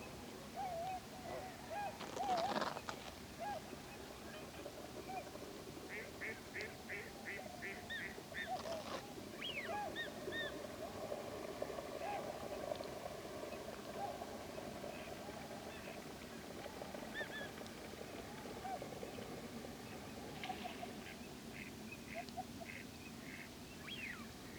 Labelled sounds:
Tundra Swan (Cygnus columbianus)
- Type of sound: nocturnal flight call